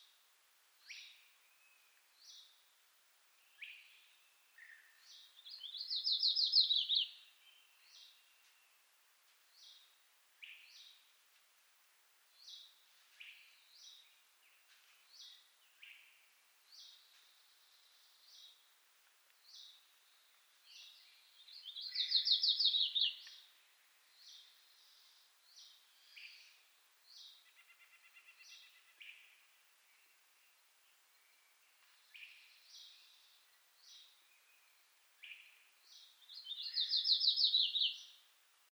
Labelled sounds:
Painted Whitestart (Myioborus pictus)
- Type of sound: song